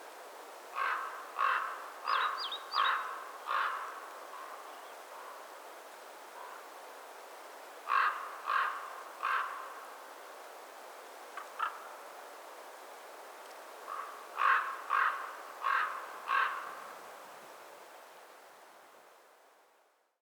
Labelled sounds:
Northern Raven (Corvus corax)